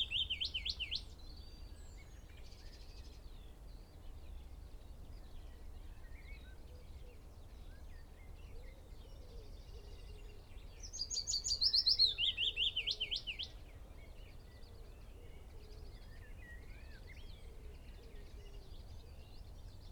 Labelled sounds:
Willow Warbler (Phylloscopus trochilus)
- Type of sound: song